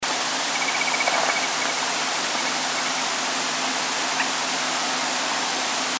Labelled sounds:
Salinas Monjita (Neoxolmis salinarum)
- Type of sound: call
- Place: 10km southwest of San Jose de las Salinas, Cordoba, Argentina
- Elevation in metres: 180
- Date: 2006-12-18 08:59
- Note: First a ringing sound made from its wings while taking off, followed by a single call at 4.2s